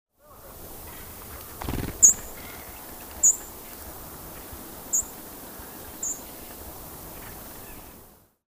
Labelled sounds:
Golden-crowned Sparrow (Zonotrichia atricapilla)
- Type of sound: flight call
- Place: Big Laguna Lake, Cleveland National Forest (near Mount Laguna), San Diego County, California, United States
- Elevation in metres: 1600
- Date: 2018-11-07 07:08